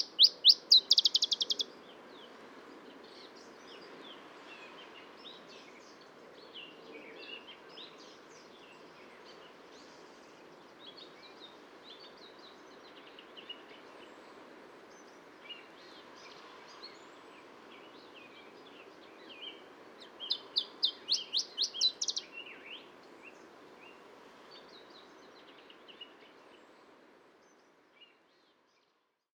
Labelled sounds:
Iberian Chiffchaff (Phylloscopus ibericus)
- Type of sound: song